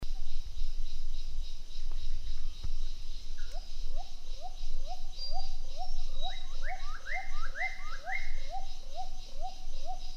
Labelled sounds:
Little Cuckoo-Dove (Macropygia ruficeps)
- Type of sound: song
- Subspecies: malayana
- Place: Fraser's Hill, Pahang, Malaysia
- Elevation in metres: 1150
- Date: 2011-06-11 06:15